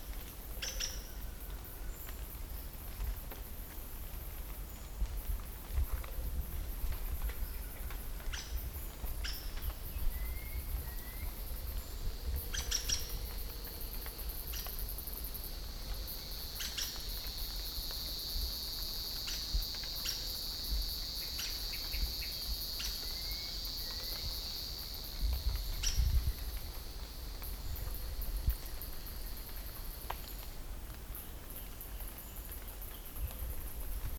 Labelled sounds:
Saffron Toucanet (Pteroglossus bailloni)
- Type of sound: song